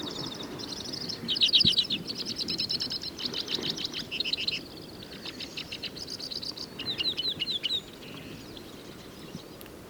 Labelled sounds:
Two-barred Crossbill (Loxia leucoptera)
- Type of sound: song
- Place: Big Bar Lake, British Columbia, Canada
- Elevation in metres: 1100
- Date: 2019-04-28 15:30
- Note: Recording normalized to -3 dB